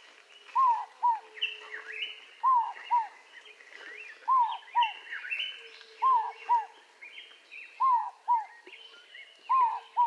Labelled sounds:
Inca Dove (Columbina inca)
- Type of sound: song